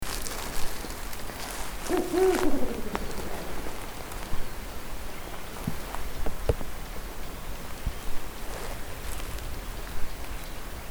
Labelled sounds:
Lesser Horned Owl (Bubo magellanicus)
- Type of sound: song
- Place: Valle Challhuaco, Bariloche (PN Nahuel Huapi), Río Negro, Argentina
- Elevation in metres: 1500
- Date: 2012-11-11 20:30
- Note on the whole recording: BLL 360-24 (Table 2). Lopez-Lanus (en prensa) New species of Bubo according to the bioacustic comparative analysis of Lesser Horned Owl (Bubo magellanicus) and other taxa of the Andes with the subspecies Bubo virginianus in America. Hornero